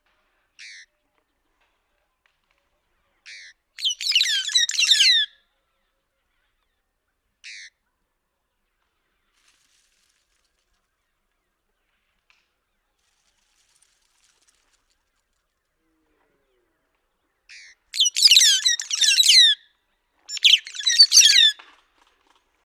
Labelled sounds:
White-headed Buffalo Weaver (Dinemellia dinemelli)